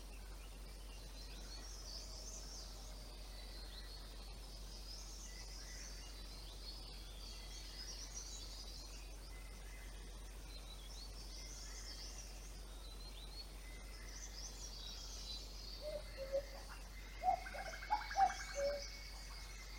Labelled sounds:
Common Cuckoo (Cuculus canorus)